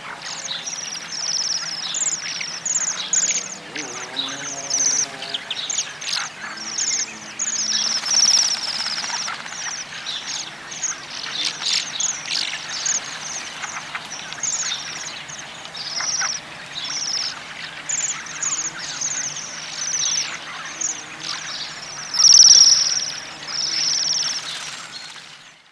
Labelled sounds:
Bohemian Waxwing (Bombycilla garrulus)
- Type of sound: call